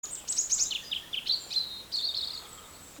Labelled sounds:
European Robin (Erithacus rubecula)
- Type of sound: song
- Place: Petriano, Provincia di Pesaro e Urbino, Marche, Italy
- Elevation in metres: 190
- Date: 2016-10-12 17:30